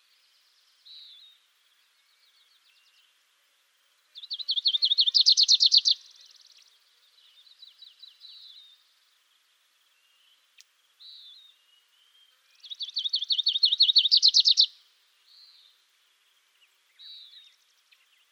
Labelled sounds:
Grace's Warbler (Setophaga graciae)
- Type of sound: song